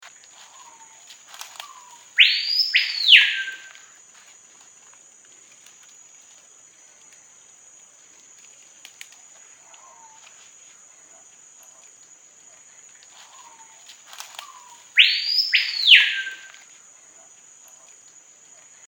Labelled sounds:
Screaming Piha (Lipaugus vociferans)
- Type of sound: song
- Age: adult
- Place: Mucajaí, Roraima, Brazil
- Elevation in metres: 280
- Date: 2022-01-13 15:38